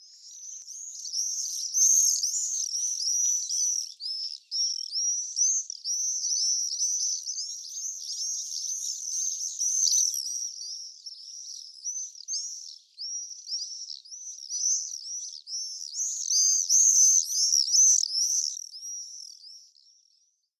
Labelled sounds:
Common Swift (Apus apus)
- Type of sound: flight call
- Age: adult
- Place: Arrondissement de Prades (near Arboussols), Pyrénées-Orientales, Occitanie, France
- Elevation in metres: 550
- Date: 2021-06-09 07:32